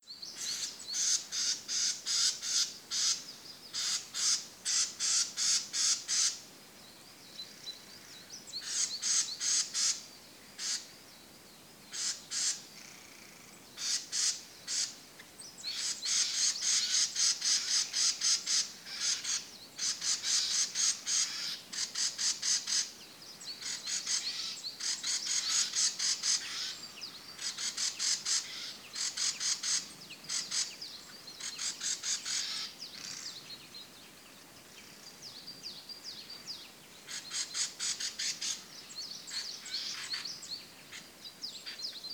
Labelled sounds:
Krüper's Nuthatch (Sitta krueperi)
- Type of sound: call
- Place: Pozantı, Adana, Turkey
- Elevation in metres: 1700
- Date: 2020-12-16 16:40
- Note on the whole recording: d-100 + em172 stereo clippy